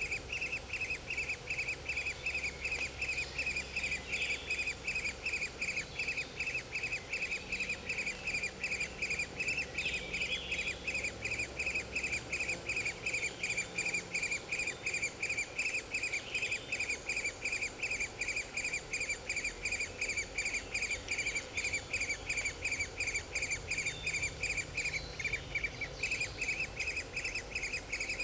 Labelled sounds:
Great Spotted Woodpecker (Dendrocopos major)